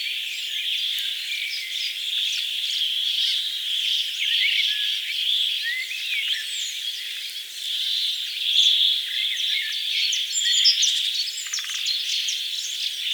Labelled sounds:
Brambling (Fringilla montifringilla)
- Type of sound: song